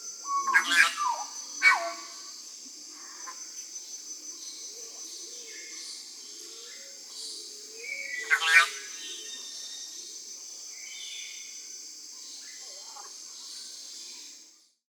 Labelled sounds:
Yellow-faced Myna (Mino dumontii)
- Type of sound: song